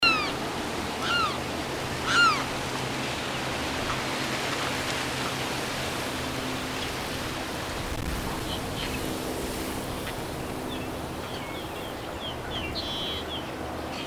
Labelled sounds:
Limpkin (Aramus guarauna)
- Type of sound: call
- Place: Plantation Preseve, Linear Path, Broward, Florida, United States
- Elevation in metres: 0
- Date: 2013-04-12 01:00